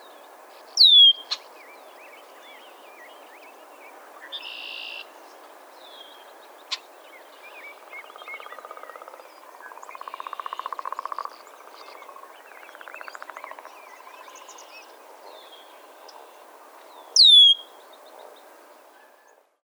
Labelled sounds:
Red-winged Blackbird (Agelaius phoeniceus)